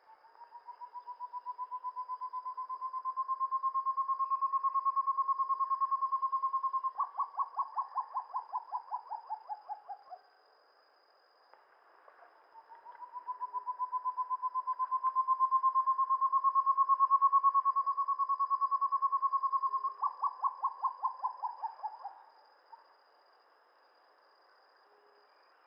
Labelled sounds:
Short-tailed Antthrush (Chamaeza campanisona)
- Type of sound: song